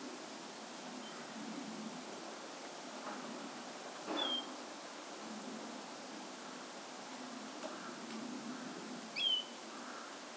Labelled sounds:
European Golden Plover (Pluvialis apricaria)
- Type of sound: call, flight call
- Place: Knott End-on-Sea, Fylde, Lancashire, England, United Kingdom
- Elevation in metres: 0
- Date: 2021-10-09 12:32